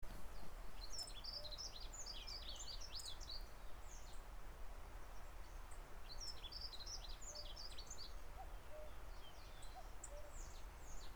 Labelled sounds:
Yellow-throated Bunting (Emberiza elegans)
- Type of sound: song
- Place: Kundur, Arkharinskiy rayon, Amurskaya oblast', Russian Federation
- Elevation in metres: 160
- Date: 2017-05-20 16:00